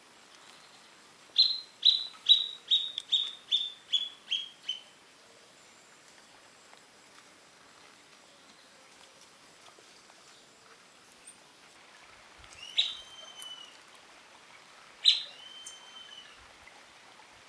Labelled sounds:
Olivaceous Woodcreeper (Sittasomus griseicapillus)
- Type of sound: song
- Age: adult
- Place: Parque Estadual Altamiro de Moura Pacheco, Goianápolis, Goiás, Brazil
- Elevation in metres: 800
- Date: 2022-08-13 11:58